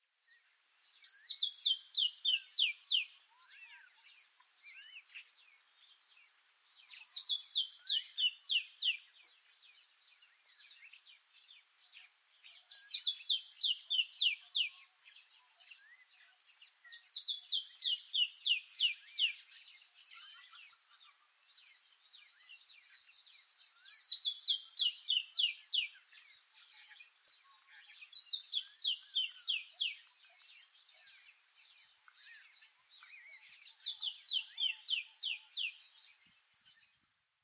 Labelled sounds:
Splendid Sunbird (Cinnyris coccinigastrus)
- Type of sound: song
- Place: Diembéring, Oussouye, Casamance, Senegal
- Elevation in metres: 5
- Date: 2016-10-15 10:30